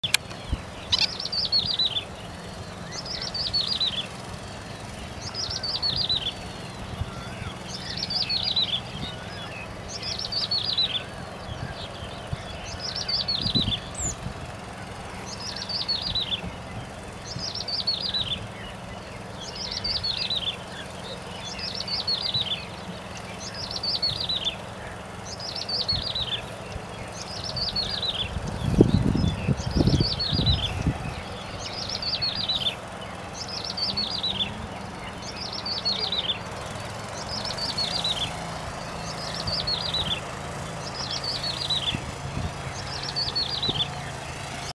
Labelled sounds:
Yellow-bellied Prinia (Prinia flaviventris)
- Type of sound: song
- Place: Chuen Lung (near Hong Kong), Tsuen Wan District, New Territories, China
- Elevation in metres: 320